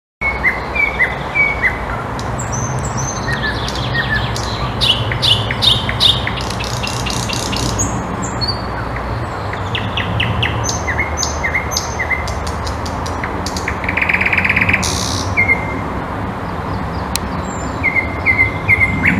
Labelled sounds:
Thrush Nightingale (Luscinia luscinia)
- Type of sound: song
- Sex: male
- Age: adult
- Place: Biryulevskiy dendropark (near Moskva), Moskva, Moscow, Russian Federation
- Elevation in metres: 170
- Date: 2021-05-14 11:00